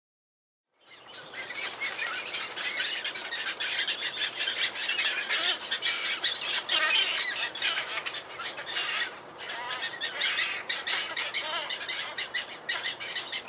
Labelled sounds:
Western Cattle Egret (Bubulcus ibis)
- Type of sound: begging call
- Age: juvenile
- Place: Wakodahatchee Wetlands, Palm Beach County, Florida, United States
- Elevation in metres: 10
- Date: 2014-07-06 14:45
- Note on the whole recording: near full-grown pair of juveniles on nest begging and feeding